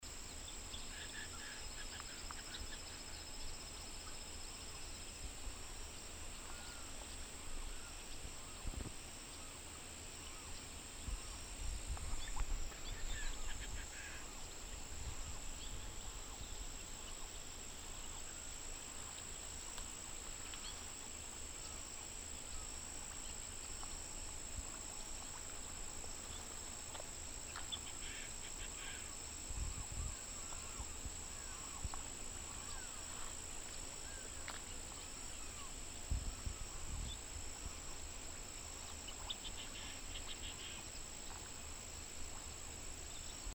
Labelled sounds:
Rufous-sided Crake (Laterallus melanophaius)
- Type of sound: alarm call
- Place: Bañado Los Osos (Estancia Los Osos), Romang, San Javier, Santa Fe, Argentina
- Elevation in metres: 70
- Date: 2010-03-26